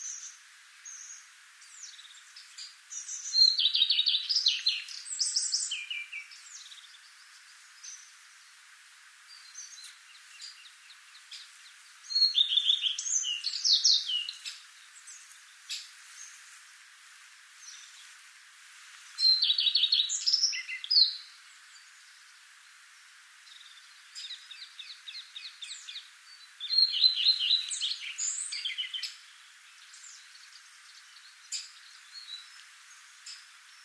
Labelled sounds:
Common Redstart (Phoenicurus phoenicurus)
- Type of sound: Song